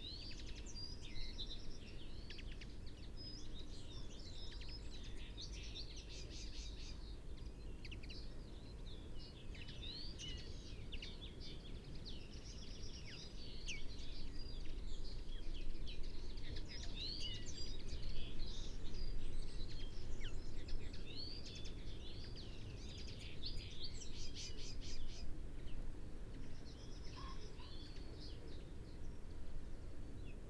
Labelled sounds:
Common Linnet (Linaria cannabina)